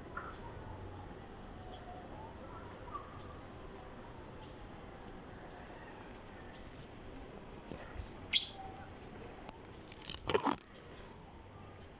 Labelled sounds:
Compact Weaver (Ploceus superciliosus)